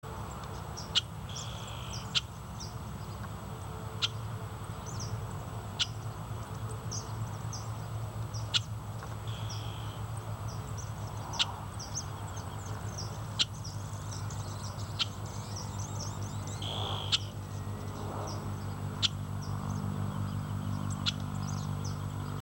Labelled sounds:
Scarlet-headed Blackbird (Amblyramphus holosericeus)
- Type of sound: call
- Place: Hidráulica - Capão do Leão, Rio Grande do Sul, Brazil
- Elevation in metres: 30
- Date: 2007-06-17 10:32